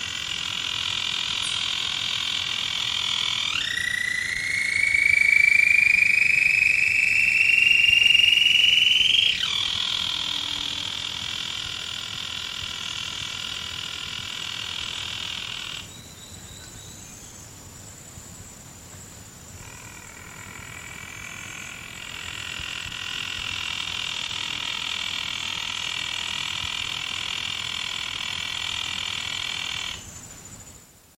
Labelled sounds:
Cinnamon-rumped Foliage-gleaner (Philydor pyrrhodes)
- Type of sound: song